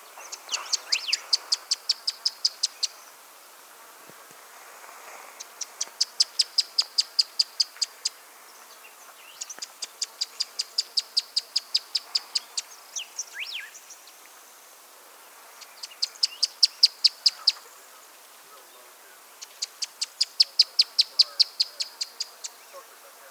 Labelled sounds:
Bolivian Earthcreeper (Tarphonomus harterti)
- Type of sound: song?